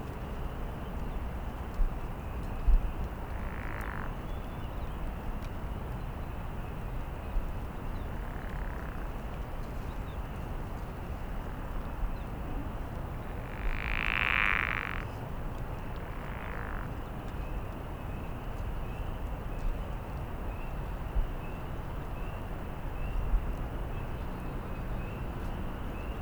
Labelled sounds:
Pickerel Frog (Lithobates palustris)
- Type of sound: advertisement call